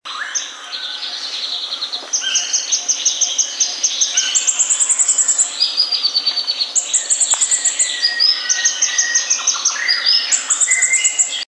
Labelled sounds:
Van Hasselt's Sunbird (Leptocoma brasiliana)
- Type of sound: song
- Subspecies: emmae
- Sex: male
- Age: adult
- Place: Cát Tiên National Park, Tân Phú, Dong Nai, Vietnam
- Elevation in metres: 130
- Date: 2023-03-23 07:30